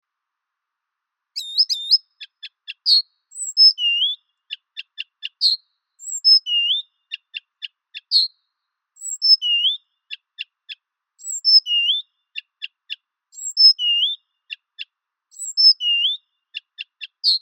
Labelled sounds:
Blyth's Reed Warbler (Acrocephalus dumetorum)
- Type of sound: song
- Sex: male
- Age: adult
- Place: Warszawa, Masovian Voivodeship, Poland
- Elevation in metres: 110
- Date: 2020-06-04 22:20
- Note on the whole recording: Thanks for Witold Muchowski